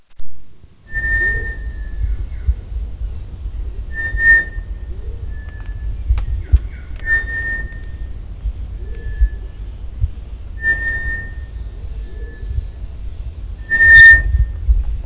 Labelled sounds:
Cinereous Tinamou (Crypturellus cinereus)
- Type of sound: song
- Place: Cocha Cashu Biological Station, Manu National Park, Peru
- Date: 2001-10-10
- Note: series of whistles. Habitat: Evergreen lowland forest, Flood plain forest. Ref: PC12B737